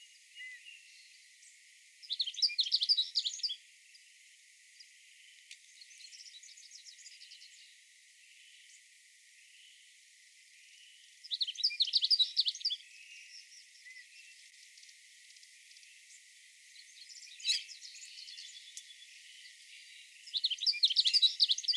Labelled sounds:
Bell's Sparrow (Artemisiospiza belli)